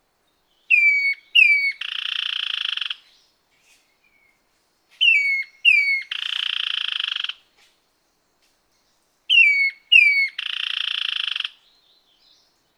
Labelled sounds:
Eastern Woodhaunter (Automolus subulatus)
- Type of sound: song